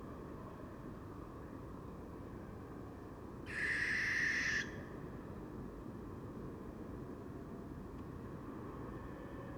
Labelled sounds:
Western Barn Owl (Tyto alba)
- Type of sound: flight call
- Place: Leno, Provincia di Brescia, Lombardia, Italy
- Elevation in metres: 70
- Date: 2023-10-01 02:30